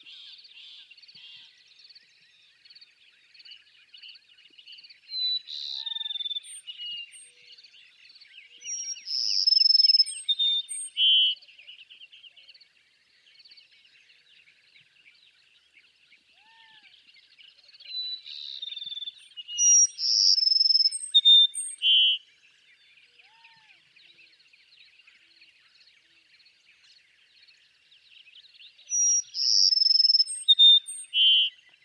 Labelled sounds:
Cassin's Sparrow (Peucaea cassinii)
- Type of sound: dawn song